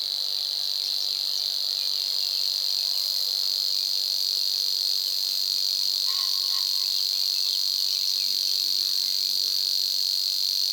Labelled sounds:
Savi's Warbler (Locustella luscinioides)